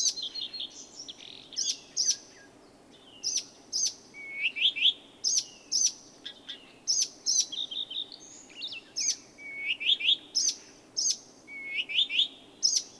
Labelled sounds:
Blyth's Reed Warbler (Acrocephalus dumetorum)